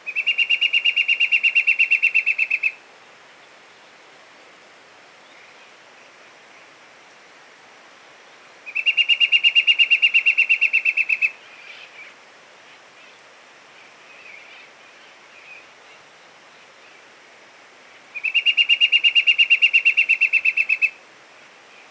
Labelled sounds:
Western Fire-eye (Pyriglena maura)